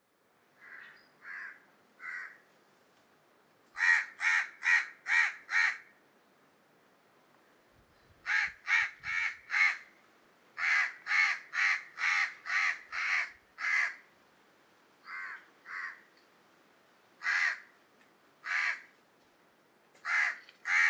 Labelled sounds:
House Crow (Corvus splendens)
- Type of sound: call
- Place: Diani Beach, Kwale County, Kenya
- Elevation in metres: 10
- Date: 2020-01-26 13:30
- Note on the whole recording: Two birds calling while perched in trees (one more distant)